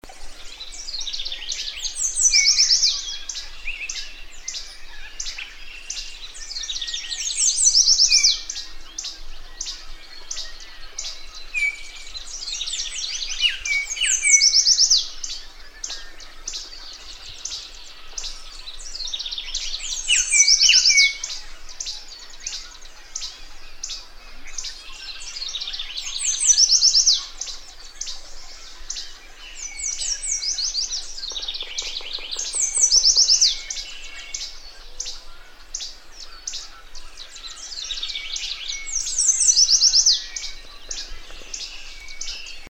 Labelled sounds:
American Yellow Warbler (Setophaga aestiva)
- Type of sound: km south of Fishing Lake, SK ? song
- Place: Canada
- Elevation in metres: 3
- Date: 2013-05-28 04:34